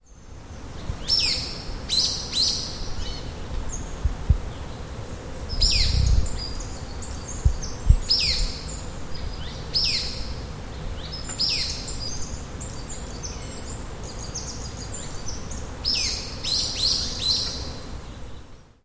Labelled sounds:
Golden-crowned Flycatcher (Myiodynastes chrysocephalus)
- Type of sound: call
- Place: PRN Barbas-Bremen // Circuito Turistico Sur Oriente, Pereira, Risaralda, Colombia
- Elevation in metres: 2000
- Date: 2018-08-28 07:00